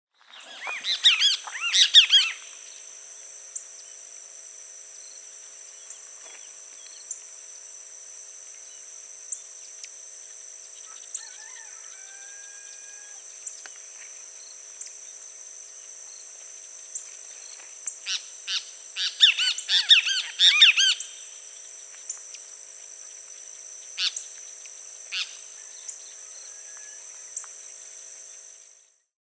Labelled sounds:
Great Kiskadee (Pitangus sulphuratus)
- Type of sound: call
- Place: Edinburg, Hidalgo, Texas, United States
- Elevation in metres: 20
- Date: 2016-12-27 08:00
- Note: Natural duet from a pair in dead tree over a temporary pond near some ranch buildings in South Texas brush dominated by Prosopis. Low frequencies filtered due to hum from powerlines overhead